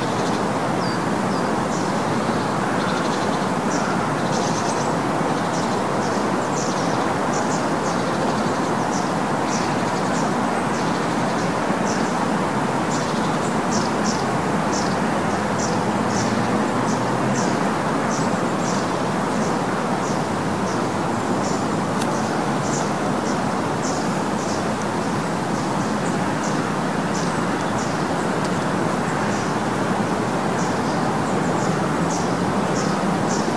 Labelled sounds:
Long-tailed Tit (Aegithalos caudatus)